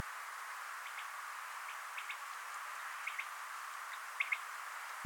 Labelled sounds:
Common Quail (Coturnix coturnix)
- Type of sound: flight call
- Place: Maarn, Utrechtse Heuvelrug, Utrecht, Netherlands
- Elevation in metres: 10
- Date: 2018-05-13 02:00
- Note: recorder runs all night to record calls of passing migrants